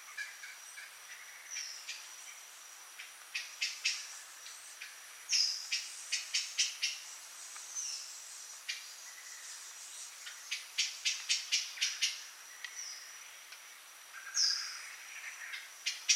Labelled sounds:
Red-crowned Ant Tanager (Habia rubica)